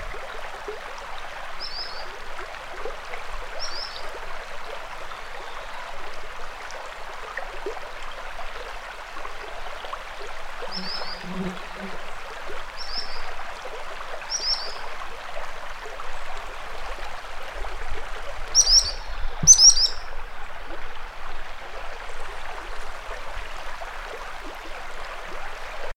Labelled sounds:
Common Sandpiper (Actitis hypoleucos)
- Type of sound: alarm call